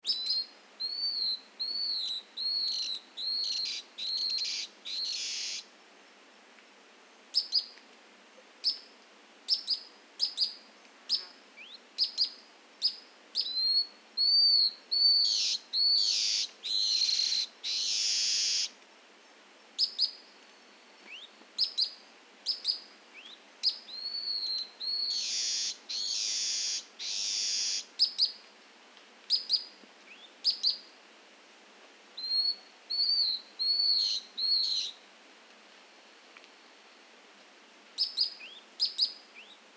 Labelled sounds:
Scaled Antbird (Drymophila squamata)
- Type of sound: call, song
- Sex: female, male
- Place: Reserva Ecológica dos Petroleiros, Tinguá, Nova Iguaçu, RJ, Brazil
- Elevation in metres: 90
- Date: 2016-05-04 15:00
- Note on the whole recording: A couple. The song's male and the female was calling together